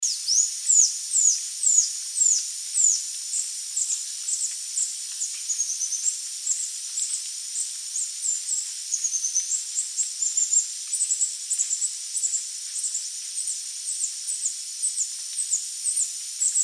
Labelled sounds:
Purple-throated Sunbird (Leptocoma sperata)
- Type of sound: call, song
- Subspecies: trochilus
- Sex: male
- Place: Near waterfall trail, Samar National Park, Eastern Visayas, Philippines
- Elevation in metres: 190
- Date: 2020-02-21 09:05